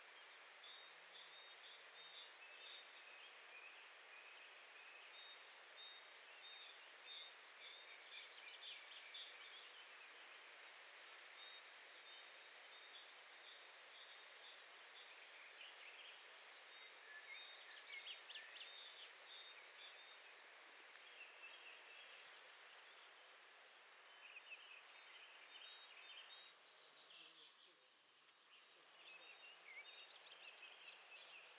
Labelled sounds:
Rock Bunting (Emberiza cia)
- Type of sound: call